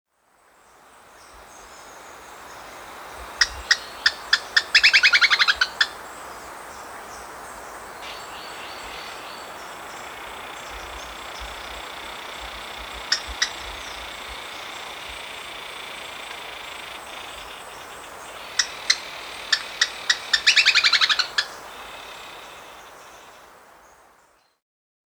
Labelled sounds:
Black-and-white Tody-Flycatcher (Poecilotriccus capitalis)
- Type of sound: song
- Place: Peru Afluente, San Martin, Peru
- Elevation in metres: 1400
- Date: 2006-07-26 10:00